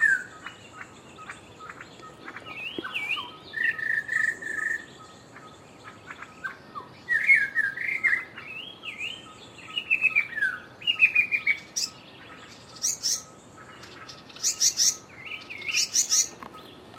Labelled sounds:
Chorister Robin-Chat (Cossypha dichroa)
- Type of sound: song